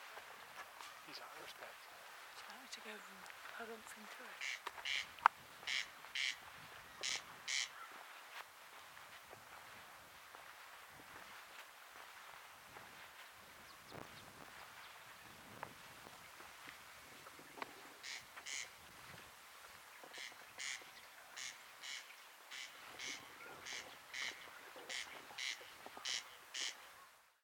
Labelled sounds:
Corn Crake (Crex crex)
- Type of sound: song